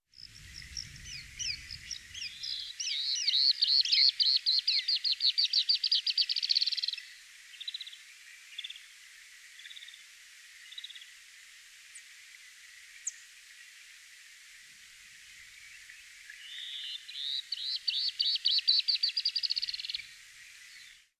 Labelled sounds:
Many-striped Canastero (Asthenes flammulata)
- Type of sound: song
- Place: Apaya-Andamarca road, Junín, Peru
- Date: 2008-08-06 11:00
- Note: ID certainty 95%. (Archiv. tape 538 side A track 54 seq. B)